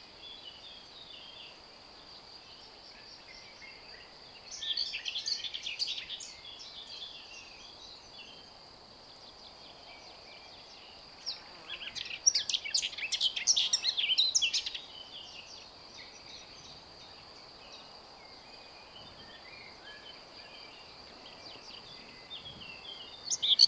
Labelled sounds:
Common Whitethroat (Curruca communis)